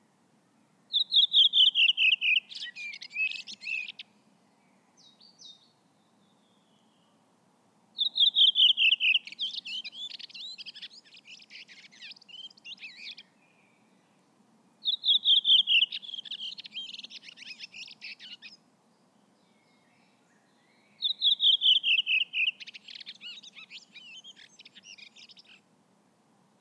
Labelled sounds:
Redwing (Turdus iliacus)
- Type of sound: song
- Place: Holmsjöarna, Borlänge, Sweden
- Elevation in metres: 110
- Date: 2014-05-21 22:13